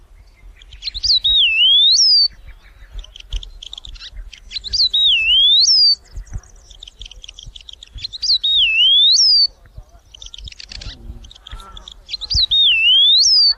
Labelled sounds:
Aberrant Bush Warbler (Horornis flavolivaceus)
- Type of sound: song
- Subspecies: intricatus
- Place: Wawu Shan (summit), Sichuan, China
- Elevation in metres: 2800
- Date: 2011-06-06